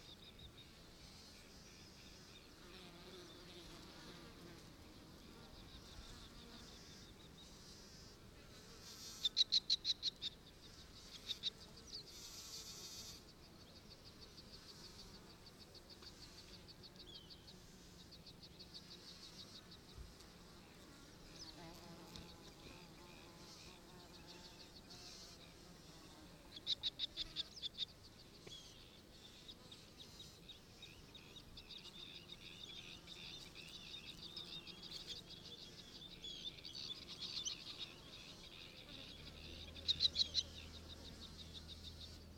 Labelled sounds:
Arctic Tern (Sterna paradisaea)